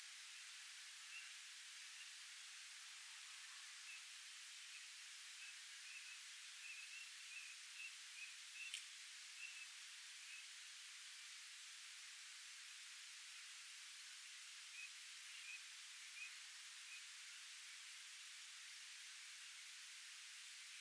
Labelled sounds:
Eurasian Teal (Anas crecca)
- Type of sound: nocturnal flight call
- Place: Tombeek Kerkstraat (near Overijse), Vlaams-Brabant, Vlaanderen, Belgium
- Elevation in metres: 50
- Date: 2021-03-24 02:00